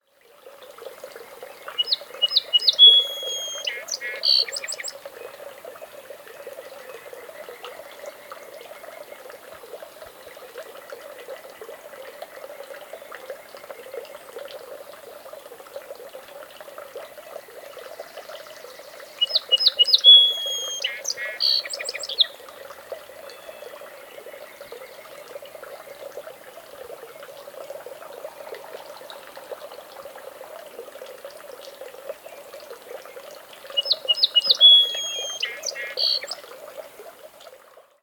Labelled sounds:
Song Sparrow (Melospiza melodia)
- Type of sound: song
- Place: Bear Head Lake State Park, St. Louis, Minnesota, United States
- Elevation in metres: 460
- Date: 2011-05-15 06:52
- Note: Slightly odd song from a song sparrow perched in a conifer tree along shore. Water noise is from a draining boat at the dock